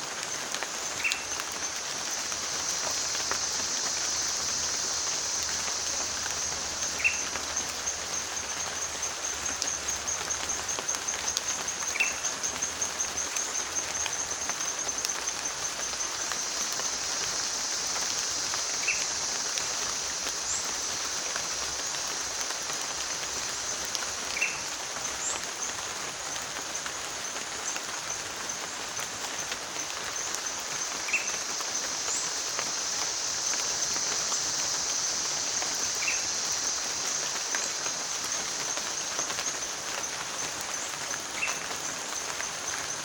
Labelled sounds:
Black-faced Antthrush (Formicarius analis)
- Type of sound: song